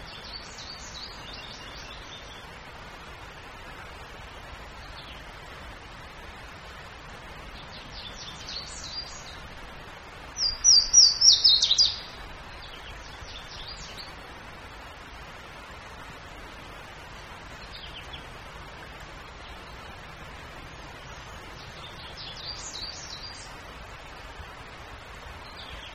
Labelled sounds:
Louisiana Waterthrush (Parkesia motacilla)
- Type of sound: song